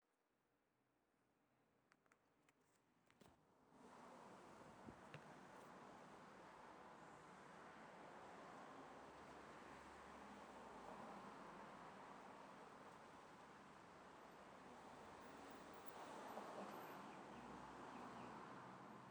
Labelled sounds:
Common Myna (Acridotheres tristis)
- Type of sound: song
- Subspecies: tristis
- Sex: male
- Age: adult
- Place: Collins St at Botany Rd (near Beaconsfield), Council of the City of Sydney, New South Wales, Australia
- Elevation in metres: 10
- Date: 2020-01-15 16:00
- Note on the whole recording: Cloudy, medium density, street trees